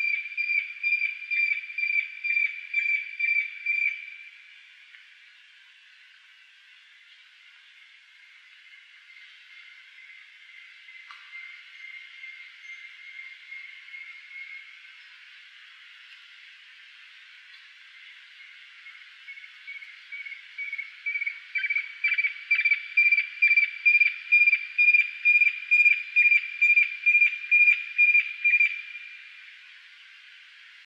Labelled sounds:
Eared Quetzal (Euptilotis neoxenus)
- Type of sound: song